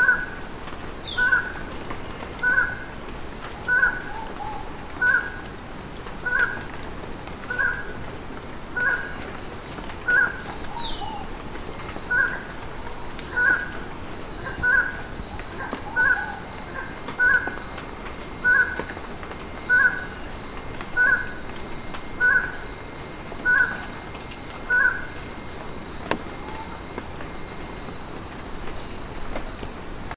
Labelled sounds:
Highland Tinamou (Nothocercus bonapartei)
- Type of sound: song